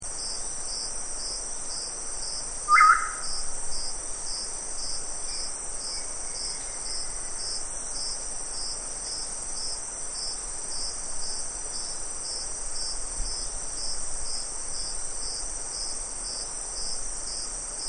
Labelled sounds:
Black-capped Tinamou (Crypturellus atrocapillus)
- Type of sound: song
- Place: Manu Learning Center, Madre de Dios, Peru
- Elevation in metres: 500
- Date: 2011-06-16 15:12
- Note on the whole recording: extended cut of natural song, with only two repetitions of the song and all the intervening silence retained to illustrate typical spacing. habitat is advanced secondary forest